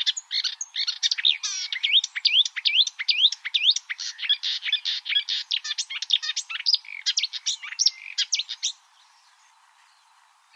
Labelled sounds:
Marsh Warbler (Acrocephalus palustris)
- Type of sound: song